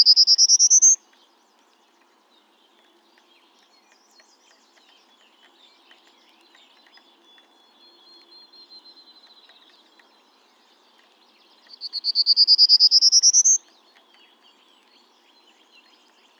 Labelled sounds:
Prairie Warbler (Setophaga discolor)
- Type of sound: song